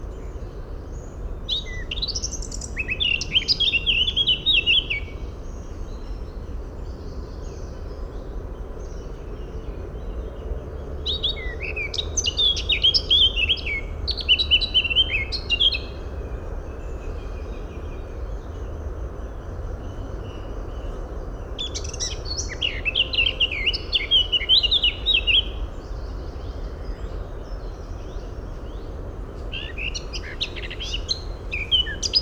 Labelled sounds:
Eurasian Blackcap (Sylvia atricapilla)
- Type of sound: song